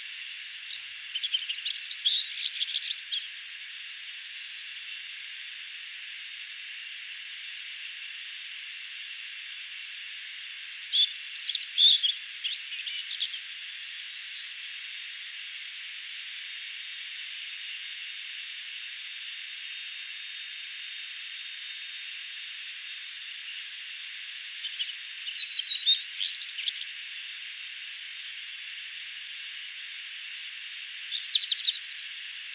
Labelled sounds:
Song Sparrow (Melospiza melodia)
- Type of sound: aberrant, subsong
- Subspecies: mexicana
- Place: Iztapalapa (near Ciudad de México), Ciudad de México, Mexico
- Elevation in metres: 2200
- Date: 2021-12-07 09:30